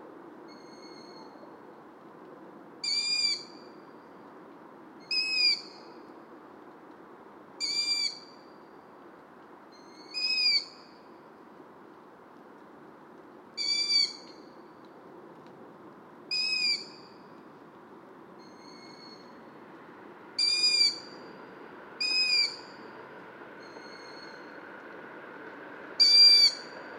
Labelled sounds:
Long-eared Owl (Asio otus)
- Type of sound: begging call